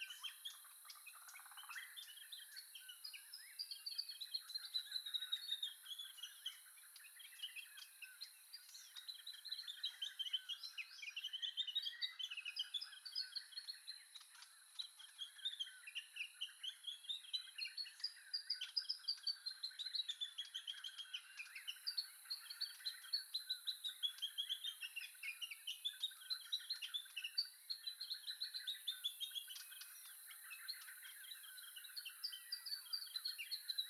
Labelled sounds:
Olive Sunbird (Cyanomitra olivacea)
- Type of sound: song